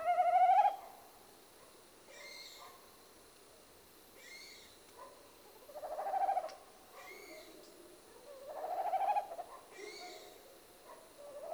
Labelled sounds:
Tawny Owl (Strix aluco)